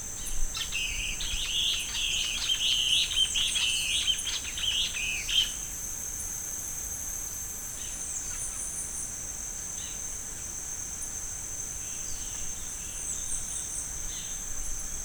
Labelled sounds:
Yellow-bellied Elaenia (Elaenia flavogaster)
- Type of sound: song